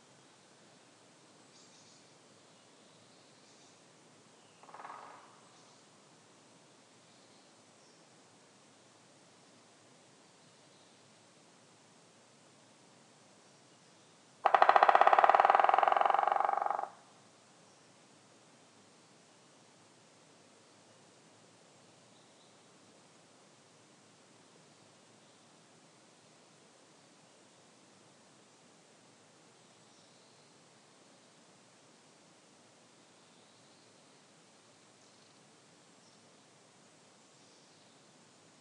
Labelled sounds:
White-backed Woodpecker (Dendrocopos leucotos)
- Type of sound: drumming